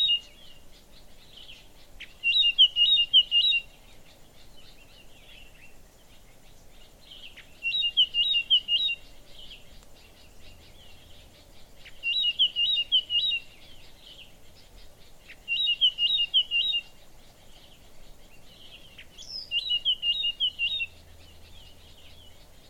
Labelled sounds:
White-browed Scrub Robin (Cercotrichas leucophrys)
- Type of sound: song